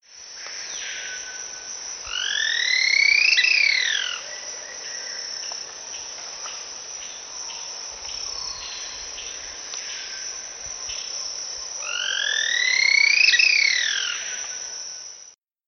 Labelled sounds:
White-crested Spadebill (Platyrinchus platyrhynchos)
- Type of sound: song
- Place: BDFFP, Amazonas state, Brazil
- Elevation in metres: 110